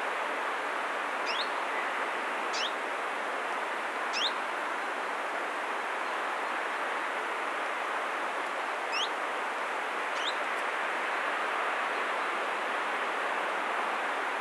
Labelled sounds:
Common Chiffchaff (Phylloscopus collybita)
- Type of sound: call